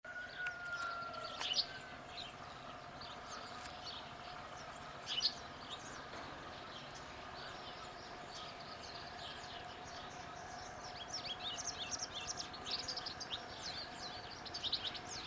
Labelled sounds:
European Goldfinch (Carduelis carduelis)
- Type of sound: song
- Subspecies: carduelis
- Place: Toky, Pidvolochys'kyi district, Ternopil's'ka oblast, Ukraine
- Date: 2020-04-24 08:17